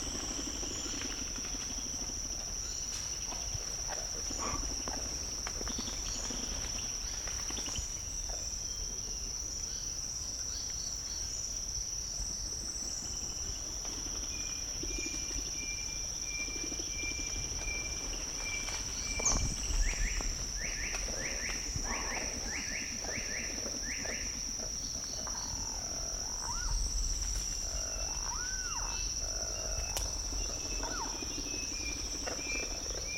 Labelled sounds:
Sumba Green Pigeon (Treron teysmannii)
- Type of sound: call
- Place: Wanggameti National Park, East Sumba, Indonesia
- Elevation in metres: 950
- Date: 2019-08-08 17:00